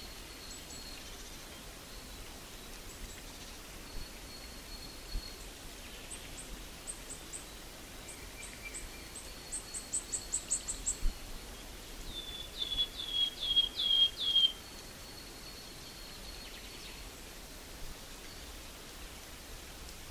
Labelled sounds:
Wood Warbler (Phylloscopus sibilatrix)